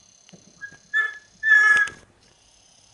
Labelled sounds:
Crested Honey Buzzard (Pernis ptilorhynchus)
- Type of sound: call
- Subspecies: orientalis
- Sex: female
- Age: adult
- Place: Morioka Zoological Park ZOOMO, Morioka City, Iwate Prefecture, Japan
- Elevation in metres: 260
- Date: 2021-12-21 11:58